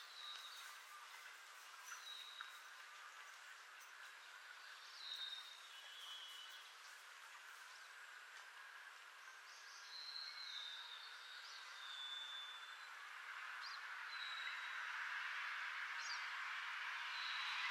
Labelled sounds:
Purple Finch (Haemorhous purpureus)
- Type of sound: song